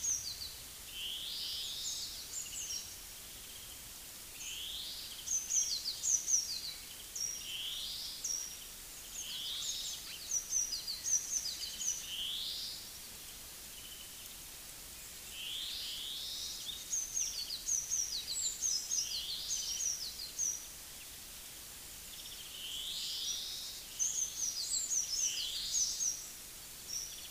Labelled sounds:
Eurasian Blue Tit (Cyanistes caeruleus)
- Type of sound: song